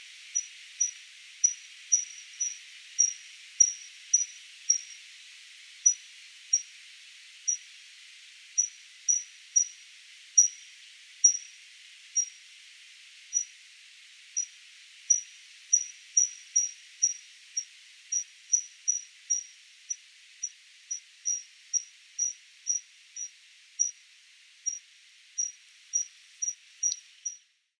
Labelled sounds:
Pale-legged Leaf Warbler (Phylloscopus tenellipes)
- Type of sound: call